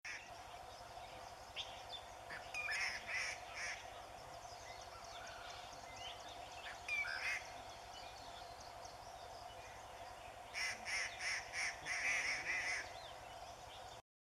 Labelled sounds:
Grey Treepie (Dendrocitta formosae)
- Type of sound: call
- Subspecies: occidentalis
- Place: Forest Research Institute, Dehradun, Uttarakhand, India
- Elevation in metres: 650
- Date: 2015-02-15 08:45